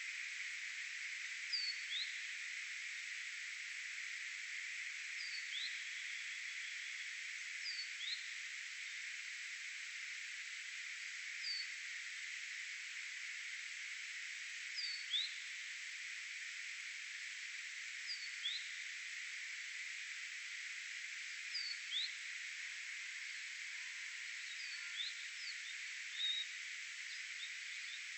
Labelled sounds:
Great Tit (Parus major)
- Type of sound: call